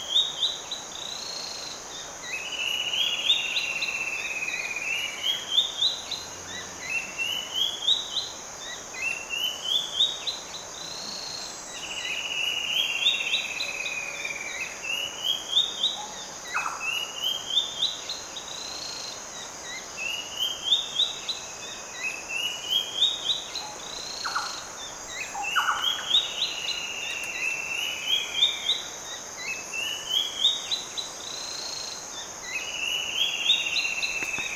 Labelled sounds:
Grey-throated Leaftosser (Sclerurus albigularis)
- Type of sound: song